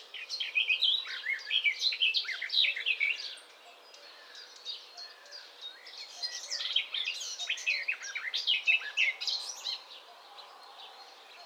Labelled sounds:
Garden Warbler (Sylvia borin)
- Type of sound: song